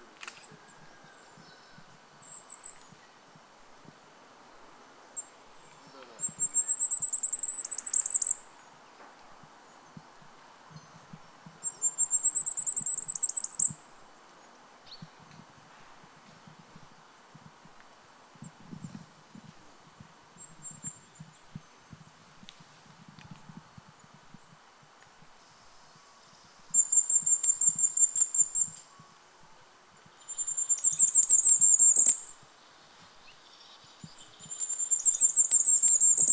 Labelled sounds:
Common Firecrest (Regulus ignicapilla)